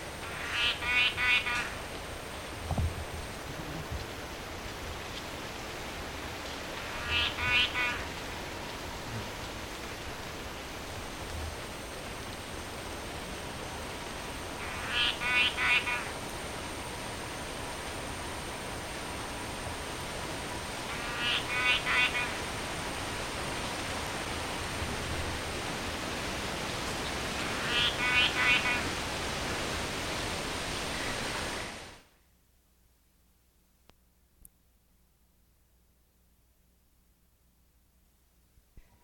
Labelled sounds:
Saffron-crested Tyrant-Manakin (Neopelma chrysocephalum)